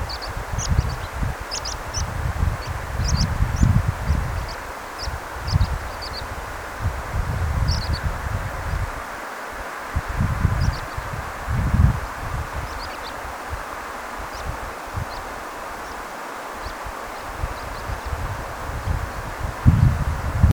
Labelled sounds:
Meadow Pipit (Anthus pratensis)
- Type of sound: flight call